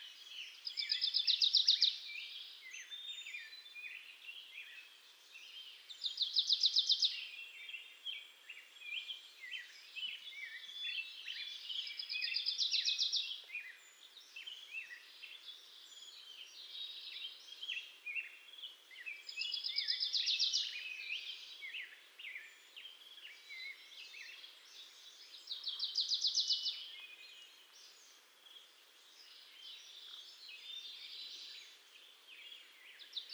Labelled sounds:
Grace's Warbler (Setophaga graciae)
- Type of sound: song